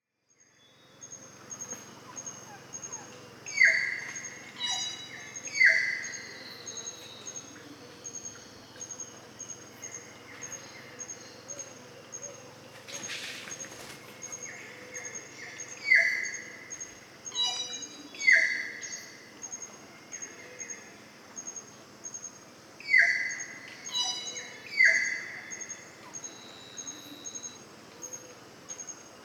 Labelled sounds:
Spangled Drongo (Dicrurus bracteatus)
- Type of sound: call
- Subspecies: carbonarius
- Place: near Marandan Weser, Batanta, Indonesia
- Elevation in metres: 30
- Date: 2019-08-24 08:00